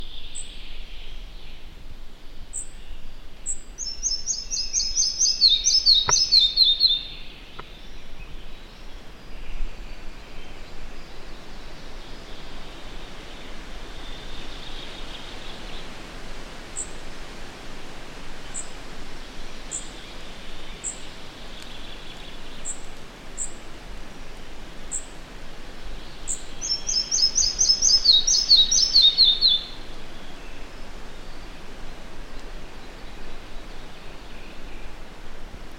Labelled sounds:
Red-breasted Flycatcher (Ficedula parva)
- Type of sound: song
- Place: Gmina Rymanów, krośnieński, Województwo podkarpackie, Poland
- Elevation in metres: 650
- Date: 2018-05-09 13:40